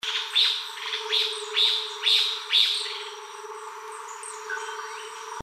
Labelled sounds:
Pale-browed Treehunter (Cichlocolaptes leucophrus)
- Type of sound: call
- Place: Folha Seca, Ubatuba, São Paulo, Brazil
- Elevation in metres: 120
- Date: 2012-01-06 07:00